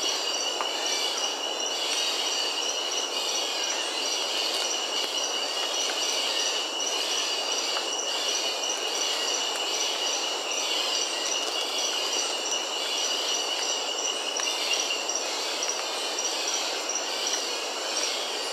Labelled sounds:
Lilac-tailed Parrotlet (Touit batavicus)